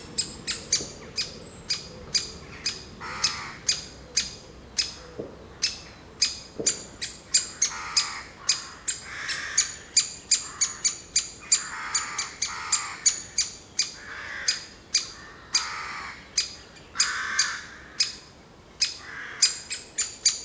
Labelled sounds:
Great Spotted Woodpecker (Dendrocopos major)